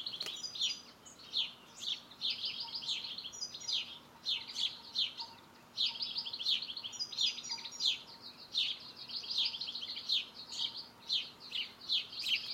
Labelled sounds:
House Sparrow (Passer domesticus)